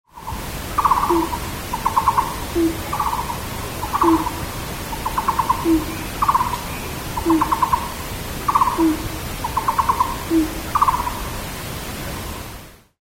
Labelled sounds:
Malayan Night Heron (Gorsachius melanolophus)
- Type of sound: song
- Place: Dadong Mt. Trail, Shulin City, Taipei County, Taiwan
- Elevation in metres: 300
- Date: 2009-03-13 06:27